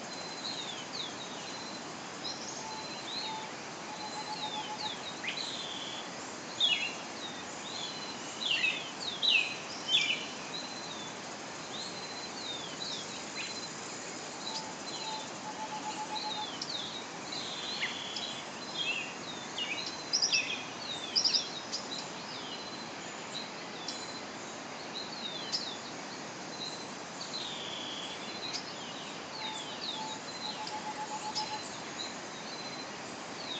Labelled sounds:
Black-billed Thrush (Turdus ignobilis)
- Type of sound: song